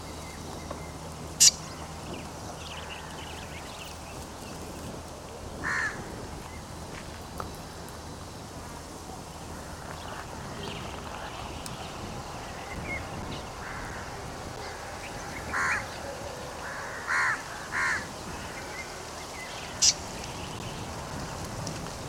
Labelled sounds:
Coastal Cisticola (Cisticola haematocephalus)
- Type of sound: call
- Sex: male
- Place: Dar es Salaam, Kinondoni, Dar es Salam, Tanzania
- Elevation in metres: 0
- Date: 2019-10-26 10:00